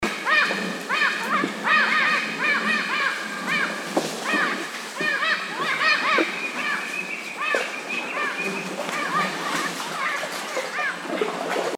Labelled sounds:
Festive Amazon (Amazona festiva)
- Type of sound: call
- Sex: female, male
- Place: Novo Airao, Amazonas, Brazil
- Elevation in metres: 20
- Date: 2012-06-30 10:00